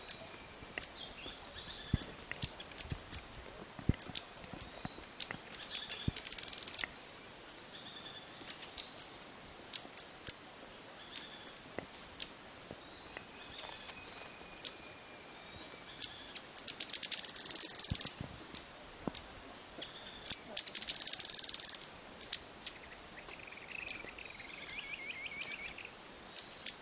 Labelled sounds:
Hooded Tanager (Nemosia pileata)